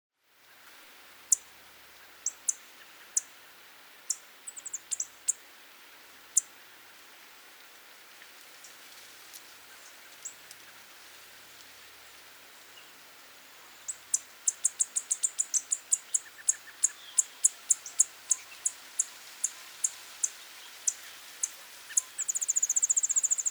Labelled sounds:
Field Sparrow (Spizella pusilla)
- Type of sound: call
- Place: Muscatatuck NWR, Jackson County, Indiana, United States
- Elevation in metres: 160
- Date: 2014-11-06 09:01
- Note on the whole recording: in weedy/tall grass field not identified by sight, I saw small sparrow fly away after recording, matches recording XC155242